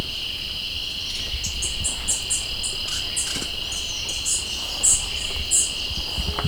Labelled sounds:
Yellow-throated Bush Tanager (Chlorospingus flavigularis)
- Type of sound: call
- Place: Plataforma, San Martin, Peru
- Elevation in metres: 1600
- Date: 2022-11-09 07:00